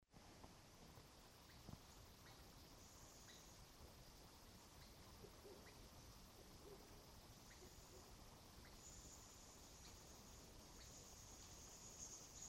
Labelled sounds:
Black-tailed Crake (Zapornia bicolor)
- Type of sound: Contact call, call
- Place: Kechuperi, West Sikkim, Sikkim, India
- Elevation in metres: 1800
- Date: 2016-01-16 07:30
- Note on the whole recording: A pair of Porzana bicolor were feeding alongside a single White-breasted Waterhen. The recording XC362557 although recorded on the same day was from a different area